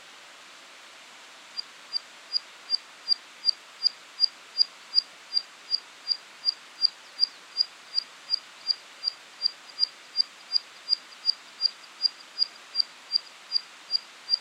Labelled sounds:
Neddicky (Cisticola fulvicapilla)
- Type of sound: song